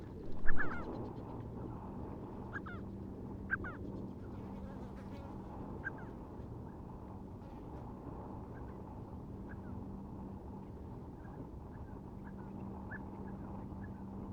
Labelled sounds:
Spotted Sandgrouse (Pterocles senegallus)
- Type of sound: flight call
- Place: Dubai, United Arab Emirates
- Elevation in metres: 70
- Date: 2022-11-03 07:30